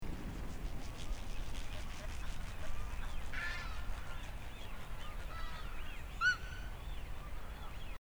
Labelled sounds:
Greater White-fronted Goose (Anser albifrons)
- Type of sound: flight call, wingbeats
- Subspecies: albifrons
- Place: Great Britain (near Caldecott), Leicestershire, England, United Kingdom
- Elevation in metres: 70
- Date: 2020-12-14 14:30